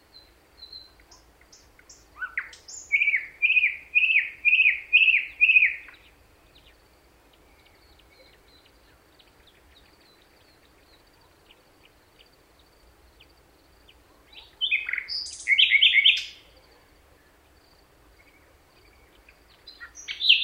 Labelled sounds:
Common Nightingale (Luscinia megarhynchos)
- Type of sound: song